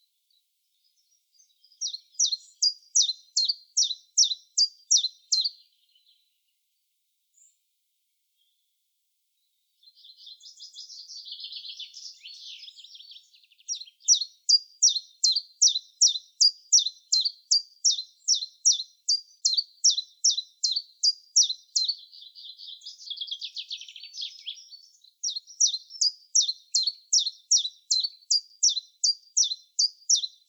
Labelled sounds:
Common Chiffchaff (Phylloscopus collybita)
- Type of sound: song